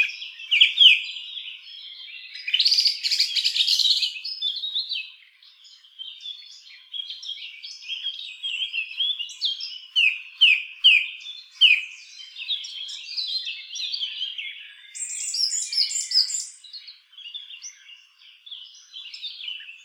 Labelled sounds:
Song Thrush (Turdus philomelos)
- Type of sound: song